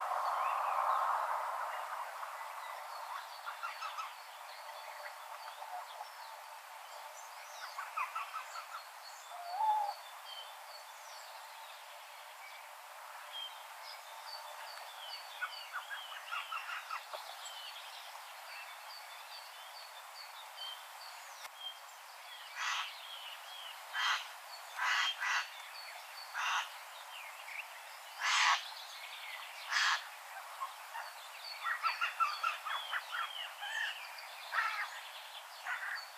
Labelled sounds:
Eurasian Jay (Garrulus glandarius)
- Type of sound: call
- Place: Neuburg-Schrobenhausen (near Neuburg), Oberbayern, Bayern, Germany
- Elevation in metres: 380
- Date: 2015-03-27 07:30
- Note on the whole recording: "different calls" -- -at rim of mixed forest in an 'snag-tree area'-- sound was trapped! ...sorry for the cars whose rushes on nearby street !!! -- "Vielen Dank an Hr. Maximilian R.!! -der meinen recorder Vorort Brachte"